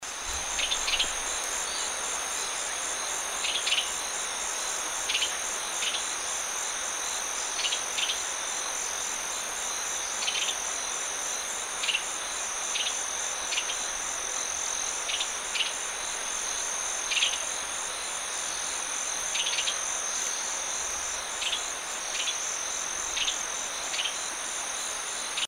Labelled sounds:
Western Tanager (Piranga ludoviciana)
- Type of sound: call
- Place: Finca Las Nubes, Guatemala
- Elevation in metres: 1200
- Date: 2013-03-07 09:00
- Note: Quite common in the highlands of Guatemala during winter, it was the most common Piranga we saw